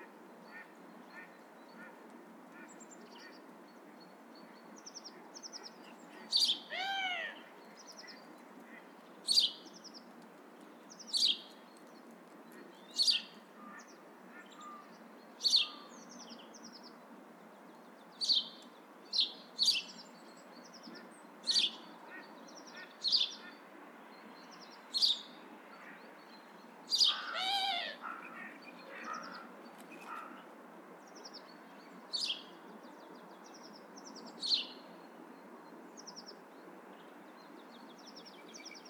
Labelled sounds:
House Sparrow (Passer domesticus)
- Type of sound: call